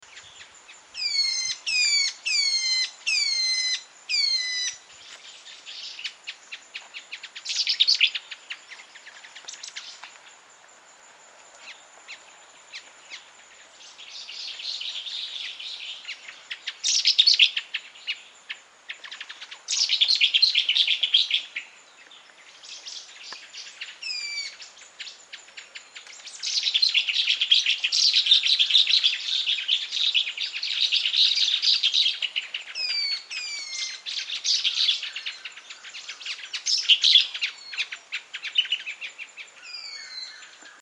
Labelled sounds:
Malagasy Bulbul (Hypsipetes madagascariensis)
- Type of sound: call
- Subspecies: madagascariensis
- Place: Ampijoroa Station, Ankarafonsika NP, Mahajanga Prov., Madagascar
- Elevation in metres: 120
- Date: 2010-11-21 11:56